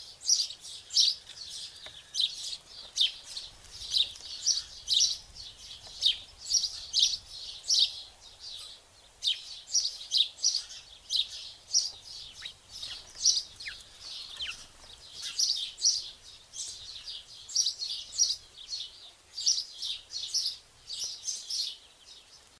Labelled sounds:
House Sparrow (Passer domesticus)